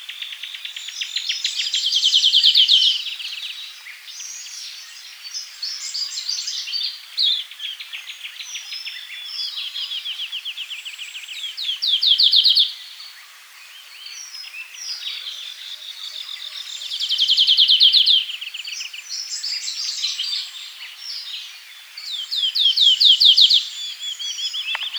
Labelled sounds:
Rand's Warbler (Randia pseudozosterops)
- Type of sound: song